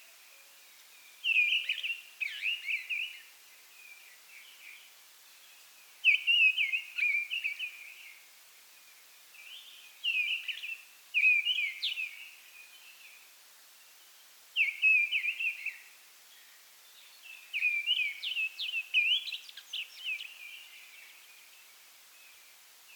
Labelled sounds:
Mistle Thrush (Turdus viscivorus)
- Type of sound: song